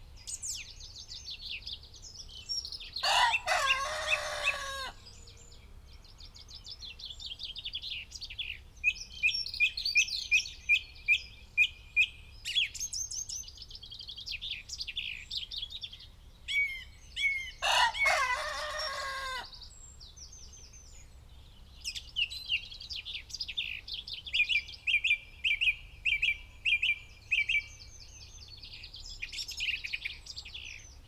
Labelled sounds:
Song Thrush (Turdus philomelos)
- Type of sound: song